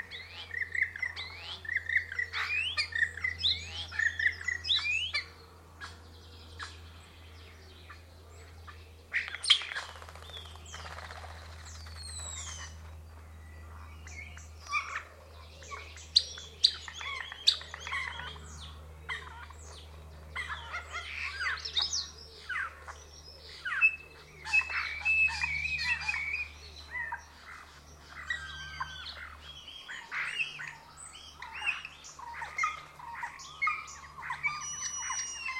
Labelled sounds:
Common Starling (Sturnus vulgaris)
- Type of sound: song